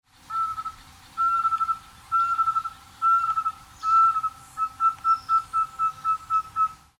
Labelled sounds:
Andean Pygmy Owl (Glaucidium jardinii)
- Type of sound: song
- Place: Bogota, Quebrada la Vieja, Colombia
- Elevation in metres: 2900
- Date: 2002-12-12 06:00